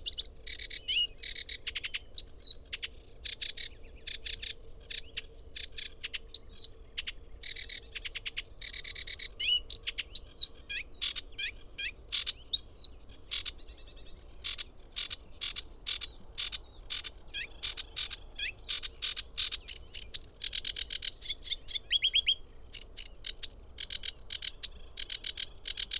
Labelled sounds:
Sedge Warbler (Acrocephalus schoenobaenus)
- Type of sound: song